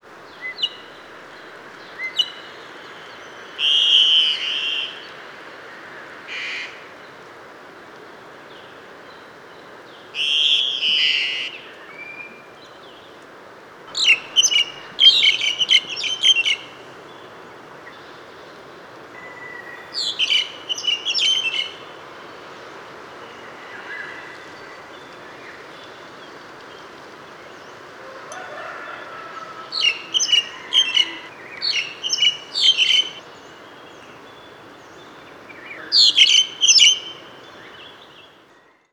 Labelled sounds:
Black-collared Starling (Gracupica nigricollis)
- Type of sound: call
- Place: Da Lat area, Lam Dong Province, Vietnam
- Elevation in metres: 1500
- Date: 2013-01-06 07:49